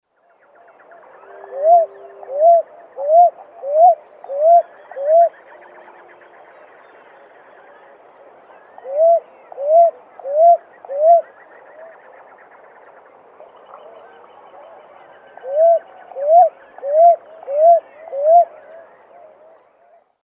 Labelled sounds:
Picui Ground Dove (Columbina picui)
- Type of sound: song
- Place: San Javier, Santa Fe, Argentina
- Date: 2005-11-03